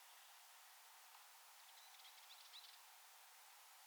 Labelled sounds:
Dartford Warbler (Curruca undata)
- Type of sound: nocturnal flight call
- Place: Osona (near Prats de Lluçanès), Barcelona, Catalunya, Spain
- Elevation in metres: 700
- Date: 2021-05-02 04:49